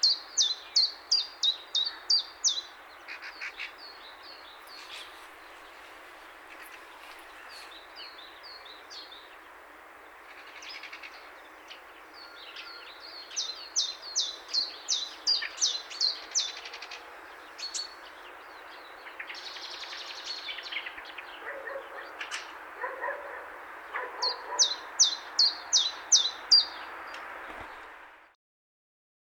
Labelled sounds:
Common Chiffchaff (Phylloscopus collybita)
- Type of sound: song